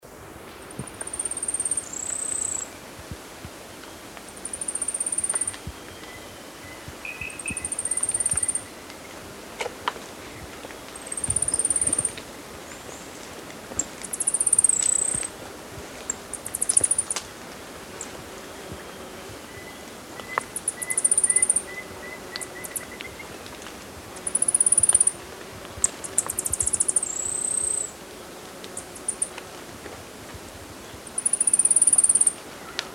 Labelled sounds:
Pearled Treerunner (Margarornis squamiger)
- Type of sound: call
- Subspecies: perlatus
- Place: Zamora-Chinchipe: Reserva Tapichalaca, Ecuador
- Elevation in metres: 2600
- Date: 2004-11-06 07:55